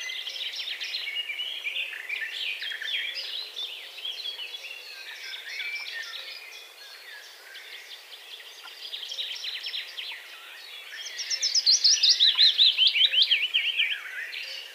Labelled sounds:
Willow Warbler (Phylloscopus trochilus)
- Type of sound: song